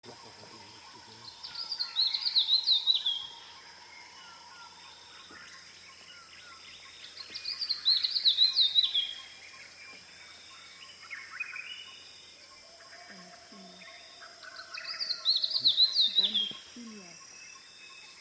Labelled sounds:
Green Crombec (Sylvietta virens)
- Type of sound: song
- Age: adult
- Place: Quitende, Quitexe, Uíge Province, Angola
- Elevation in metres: 650
- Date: 2019-09-24 07:30
- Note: Unaltered recording in selectively logged primary rainforest. Bird position: lower mid strata